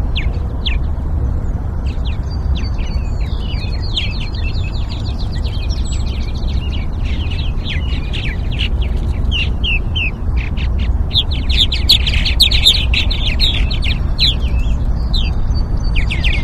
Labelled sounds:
Purple Martin (Progne subis)